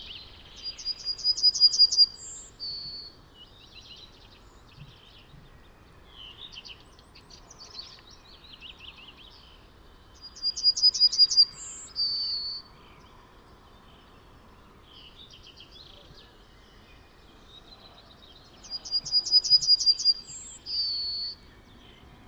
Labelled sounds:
Yellowhammer (Emberiza citrinella)
- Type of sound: song
- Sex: male
- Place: Neckartailfingen, Ziegelhalde, Stuttgart, Baden-Württemberg, Germany
- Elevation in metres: 320
- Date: 2023-04-30 8:30